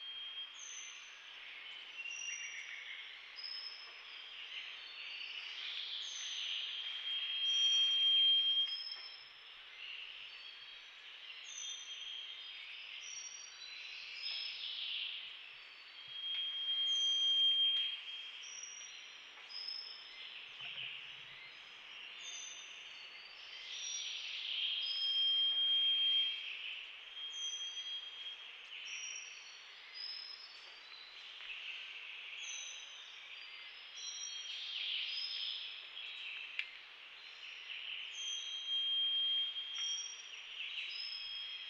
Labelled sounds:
Green Cochoa (Cochoa viridis)
- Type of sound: song